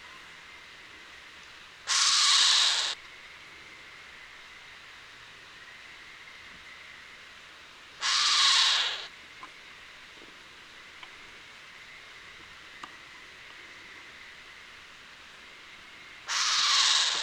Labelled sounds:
Eastern Screech Owl (Megascops asio)
- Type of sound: call